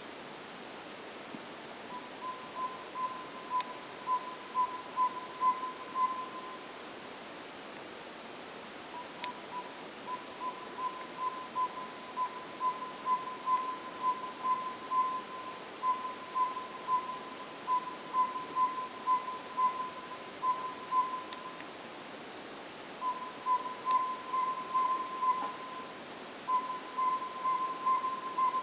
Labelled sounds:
Northern Saw-whet Owl (Aegolius acadicus)
- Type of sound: song